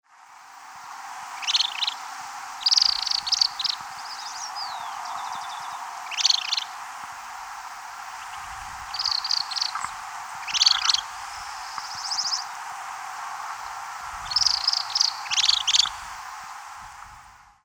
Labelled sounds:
Streak-backed Canastero (Asthenes wyatti)
- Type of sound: call
- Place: Pichincha: 2 km E of Calacalí, Ecuador
- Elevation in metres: 2900